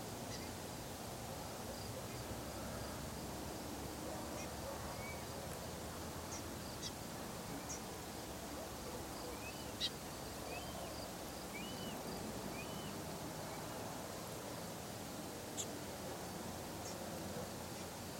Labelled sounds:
Trumpeter Finch (Bucanetes githagineus)
- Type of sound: call, flight call, nocturnal flight call
- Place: Province de Boulemane, Fès-Meknès, Morocco
- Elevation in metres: 950
- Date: 2020-05-06 00:20